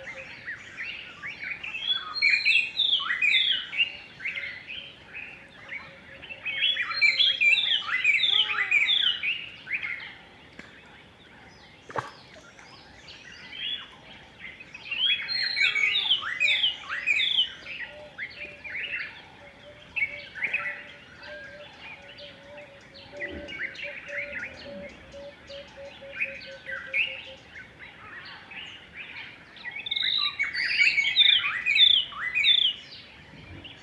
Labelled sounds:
White-browed Robin-Chat (Cossypha heuglini)
- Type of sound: song